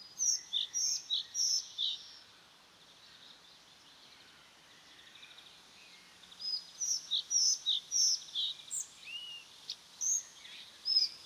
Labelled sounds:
Collared Flycatcher (Ficedula albicollis)